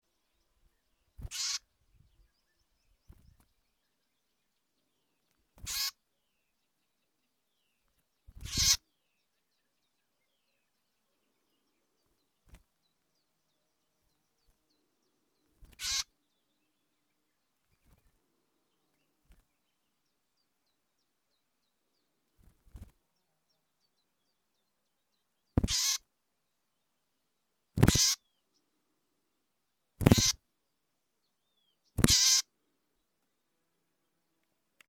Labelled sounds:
Blyth's Reed Warbler (Acrocephalus dumetorum)
- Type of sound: alarm call
- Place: Neretas pagasts, Nereta Municipality, Latvia
- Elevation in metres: 100
- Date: 2016-05-28 11:00